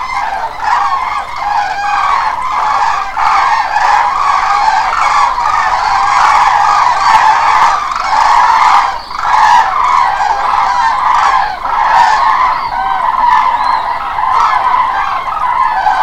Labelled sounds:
Common Crane (Grus grus)